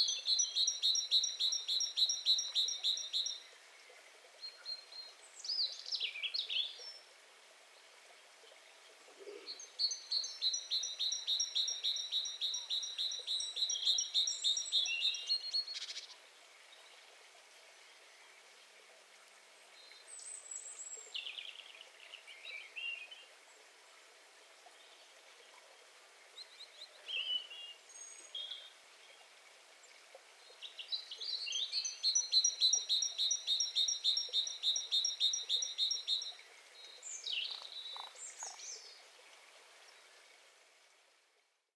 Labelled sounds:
Great Tit (Parus major)
- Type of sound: song